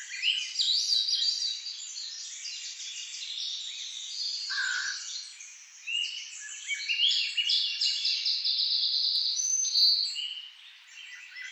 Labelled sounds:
Swainson's Thrush (Catharus ustulatus)
- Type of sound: song